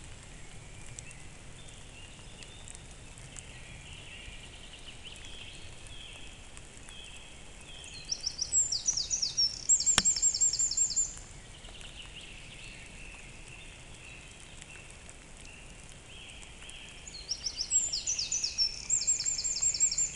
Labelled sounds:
Eurasian Wren (Troglodytes troglodytes)
- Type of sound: Song A